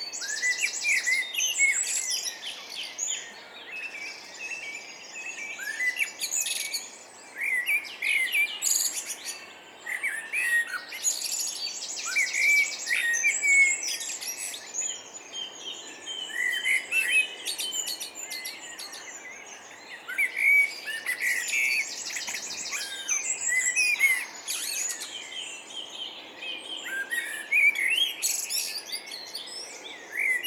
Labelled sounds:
Common Blackbird (Turdus merula)